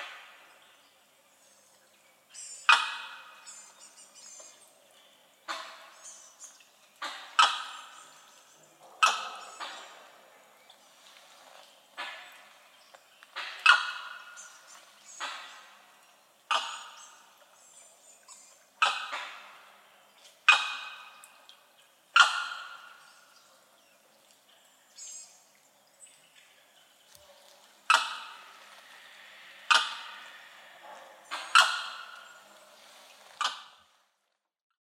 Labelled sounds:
Limpkin (Aramus guarauna)
- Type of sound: call